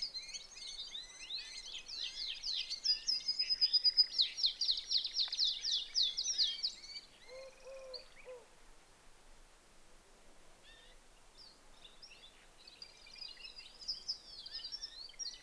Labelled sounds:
Atlantic Canary (Serinus canaria)
- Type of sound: song